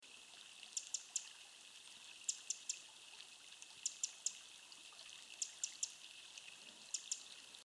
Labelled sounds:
Pacific Wren (Troglodytes pacificus)
- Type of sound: call
- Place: Frijoles Canyon, Bandelier National Monument, Sandoval County, New Mexico, United States
- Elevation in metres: 1900
- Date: 2015-02-15 11:30